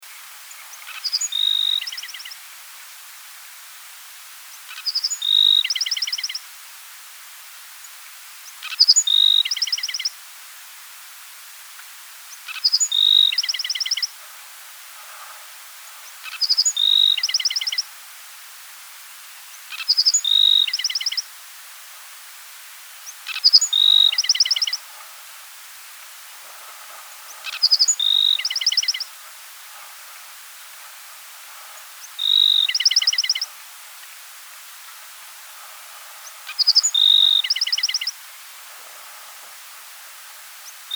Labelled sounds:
Black-throated Sparrow (Amphispiza bilineata)
- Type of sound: song
- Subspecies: deserticola
- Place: Brewsters Ridge, Mesa Co., Colorado, United States
- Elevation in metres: 1500
- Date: 2015-04-23 07:27